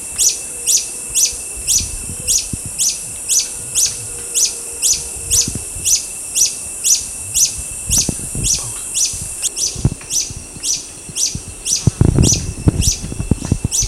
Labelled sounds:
Long-billed Hermit (Phaethornis longirostris)
- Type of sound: song